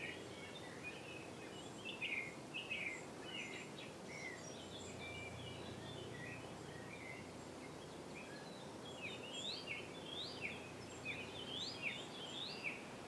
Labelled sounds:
Common Chaffinch (Fringilla coelebs)
- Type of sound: call